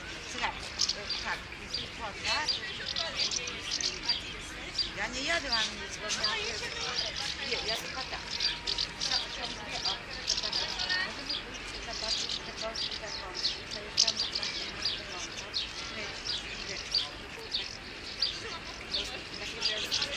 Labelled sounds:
Common House Martin (Delichon urbicum)